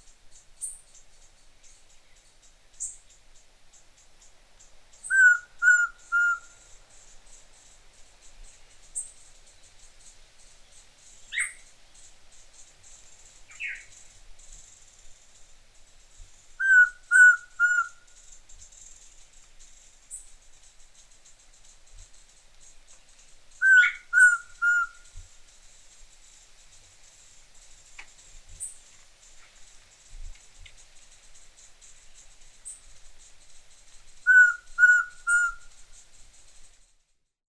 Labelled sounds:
East Brazilian Pygmy Owl (Glaucidium minutissimum)
- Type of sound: song